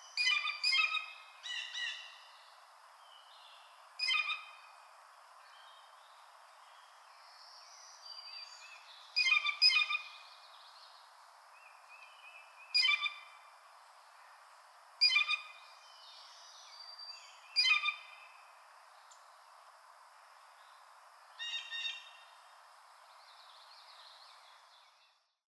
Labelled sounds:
Blue Jay (Cyanocitta cristata)
- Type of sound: call